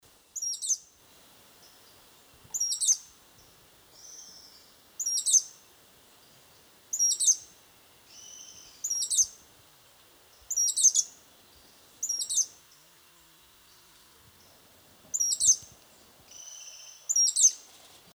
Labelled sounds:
Scale-throated Hermit (Phaethornis eurynome)
- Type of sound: song
- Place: Mata do Charme, Boa Nova-BA, Bahia, Brazil
- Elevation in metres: 800
- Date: 2019-08-30 08:30